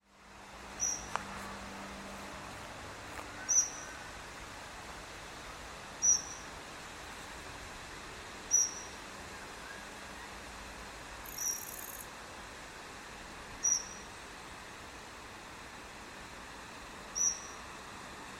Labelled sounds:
Dunnock (Prunella modularis)
- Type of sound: begging call
- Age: juvenile
- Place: Genneper Parken, Eindhoven, Noord-Brabant, Netherlands
- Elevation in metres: 20
- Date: 2020-06-26 10:19
- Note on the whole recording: Flitting from branch to branch in an oak (Quercus robur)